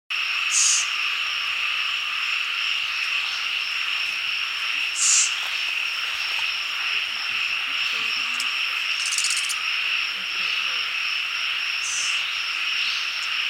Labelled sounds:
Collared Scops Owl (Otus lettia)
- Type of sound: begging call, call
- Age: juvenile
- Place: Yongchang Elementary School, Taiwan
- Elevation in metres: 240
- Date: 2021-05-06 21:00